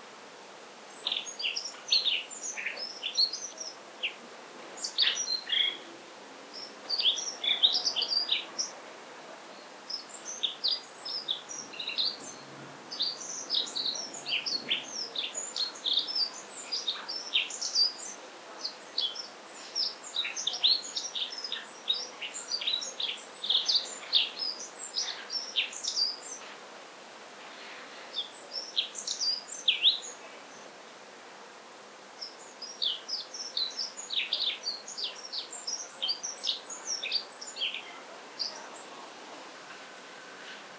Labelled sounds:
Dunnock (Prunella modularis)